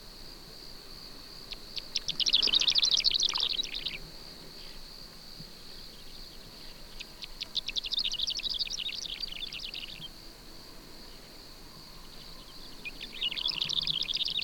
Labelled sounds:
Mediterranean Short-toed Lark (Alaudala rufescens)
- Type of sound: call, song
- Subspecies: apetzii
- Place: Campo de Belchite (near Belchite), Zaragoza, Aragón, Spain
- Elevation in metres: 260
- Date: 1999-04-20 20:00
- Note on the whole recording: Acoustic ID by Per Alström